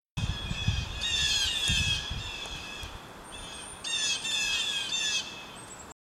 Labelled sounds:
Blue Jay (Cyanocitta cristata)
- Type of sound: call
- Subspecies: cristata
- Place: Massachusetts (near Concord), Middlesex County, Massachusetts, United States
- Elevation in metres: 50
- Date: 2017-02-25 08:30